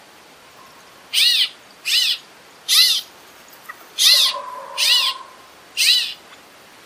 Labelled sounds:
Golden-winged Cacique (Cacicus chrysopterus)
- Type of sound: call
- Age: juvenile
- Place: Urupema. Pousada Rio dos Touros, Santa Catarina, Brazil
- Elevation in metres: 1400
- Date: 2022-05-12 13:51